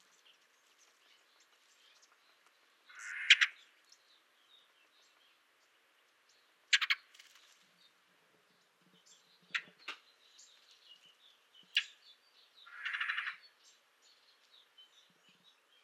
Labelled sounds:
Curve-billed Thrasher (Toxostoma curvirostre)